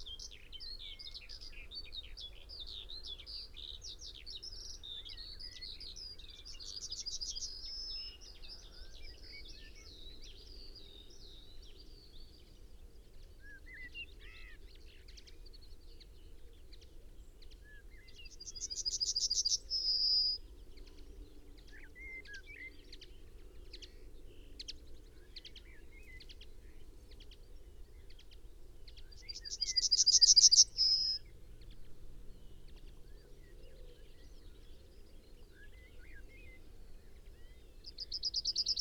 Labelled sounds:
Yellowhammer (Emberiza citrinella)
- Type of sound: song